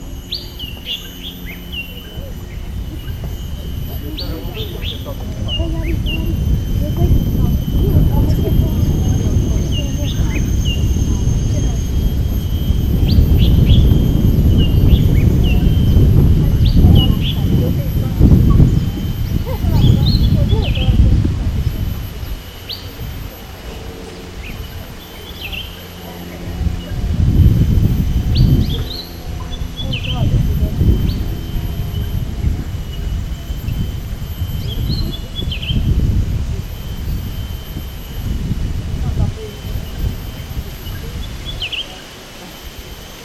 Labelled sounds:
Blue-winged Leafbird (Chloropsis moluccensis)
- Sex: female
- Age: adult
- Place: Rifle Range Link, CCNR, Singapore
- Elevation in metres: 60
- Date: 2021-02-21 09:30